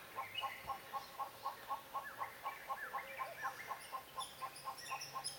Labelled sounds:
Jackson's Hornbill (Tockus jacksoni)
- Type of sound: masl approx call
- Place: Lake Baringo, Kenya
- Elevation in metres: 970
- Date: 2023-04-09 16:30